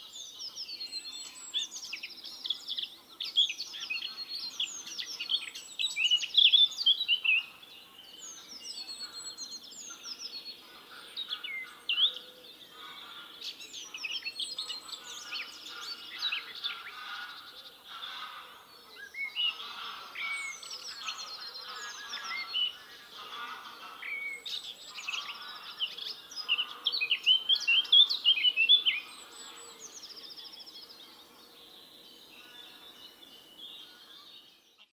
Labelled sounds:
Eurasian Blackcap (Sylvia atricapilla)